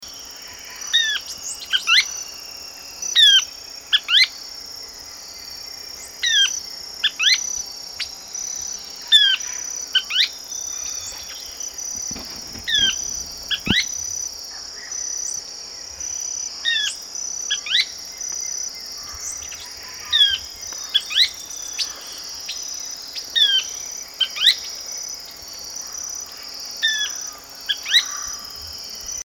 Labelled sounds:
Plain-crowned Spinetail (Synallaxis gujanensis)
- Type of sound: song
- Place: Ramal do Noca, Rio Branco, Acre, Brazil
- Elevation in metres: 200
- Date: 2018-07-06 07:00